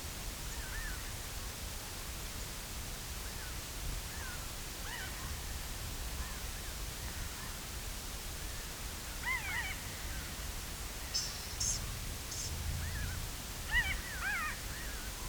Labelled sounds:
Pinyon Jay (Gymnorhinus cyanocephalus)